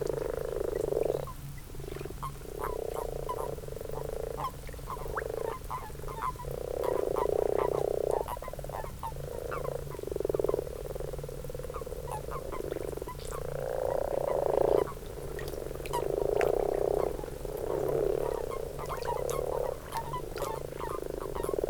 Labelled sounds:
Common Frog (Rana temporaria)
- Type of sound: advertisement call